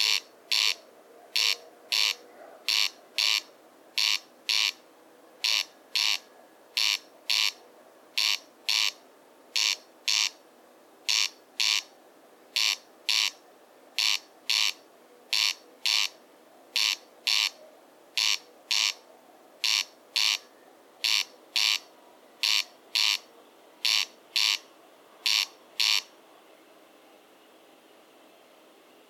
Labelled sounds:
Corn Crake (Crex crex)
- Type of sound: song